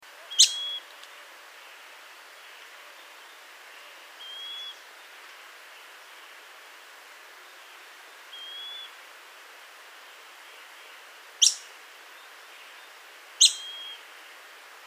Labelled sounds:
Montane Foliage-gleaner (Anabacerthia striaticollis)
- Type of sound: call
- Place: Abra Maruncunca, Puno, Peru
- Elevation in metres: 2050
- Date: 2009-11-08 08:00